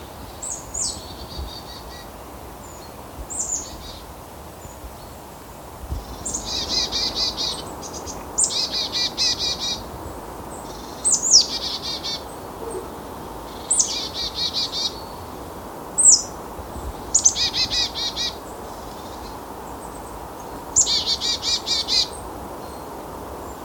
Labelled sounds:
Marsh Tit (Poecile palustris)
- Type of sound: alarm call
- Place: Mölndal, Mölndal Municipality, Västra Götalands län, Sweden
- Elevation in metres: 50
- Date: 2021-09-02 07:00